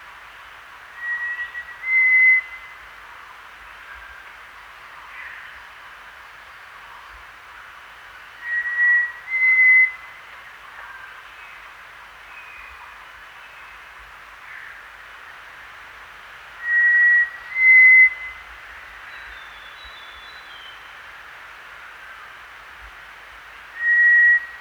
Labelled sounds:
Bornean Wren-Babbler (Ptilocichla leucogrammica)
- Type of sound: song